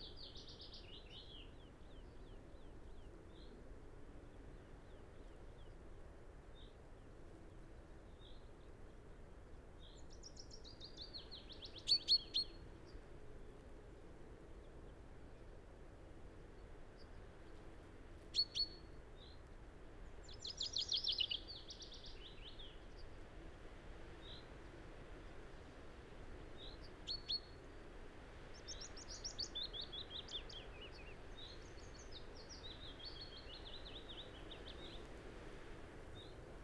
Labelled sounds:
Common Chaffinch (Fringilla coelebs)